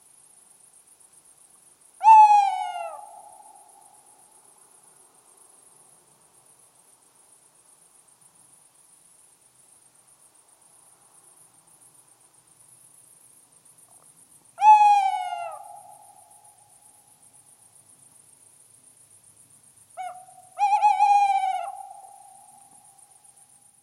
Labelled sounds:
Tawny Owl (Strix aluco)
- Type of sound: song
- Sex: male
- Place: Le Chambon-sur-Lignon, Haute-Loire, Auvergne-Rhône-Alpes, France
- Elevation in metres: 1104
- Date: 2019-09-13 20:30